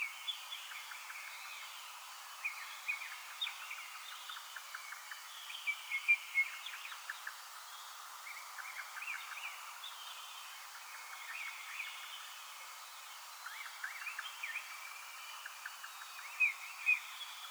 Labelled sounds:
Black-breasted Thrush (Turdus dissimilis)
- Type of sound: song